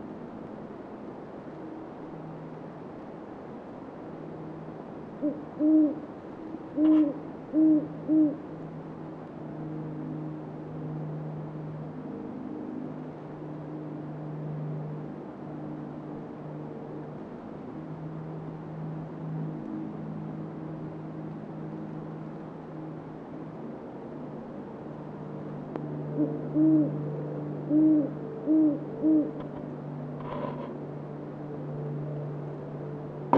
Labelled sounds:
Great Horned Owl (Bubo virginianus)
- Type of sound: call